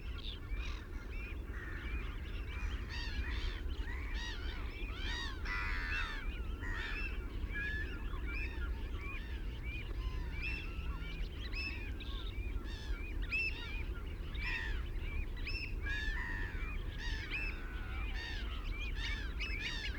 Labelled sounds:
Black-headed Gull (Chroicocephalus ridibundus)
- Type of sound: call